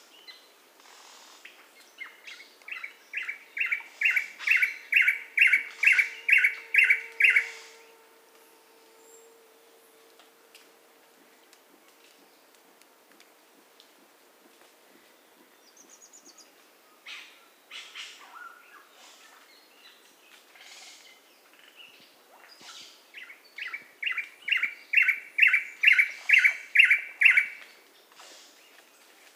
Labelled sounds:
Grey Wren (Cantorchilus griseus)
- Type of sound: song
- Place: Rio Javarí, AM. Reserva Natural Palmarí, Brazil
- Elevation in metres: 80
- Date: 2018-08-11 12:00
- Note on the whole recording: same ind. as XC430564